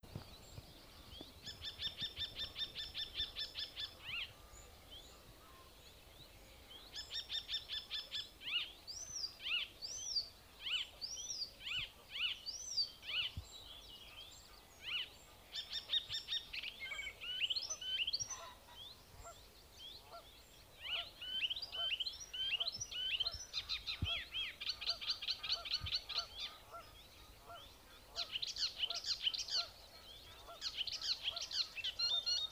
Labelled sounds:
Icterine Warbler (Hippolais icterina)
- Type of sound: song
- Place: Lexmond, Vijfheerenlanden, Zuid-Holland, Netherlands
- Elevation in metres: 0
- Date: 2020-05-17 07:20
- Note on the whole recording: Same birds as XC559113